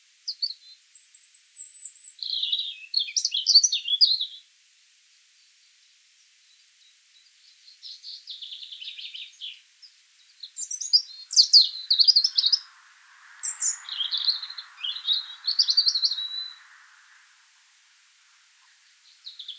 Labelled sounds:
European Robin (Erithacus rubecula)
- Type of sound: song
- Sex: male
- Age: adult
- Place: Gmina Podegrodzie (near Podrzecze), nowosądecki, Małopolskie, Poland
- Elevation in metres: 280
- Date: 2020-05-24 07:00